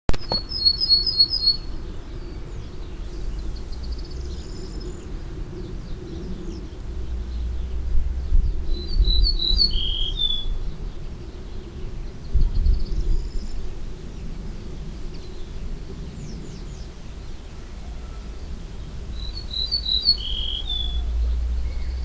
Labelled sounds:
Ortolan Bunting (Emberiza hortulana)
- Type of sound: song
- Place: Oder-Spree (near Reichenwalde), Brandenburg, Germany
- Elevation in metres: 70
- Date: 2013-06-24 11:30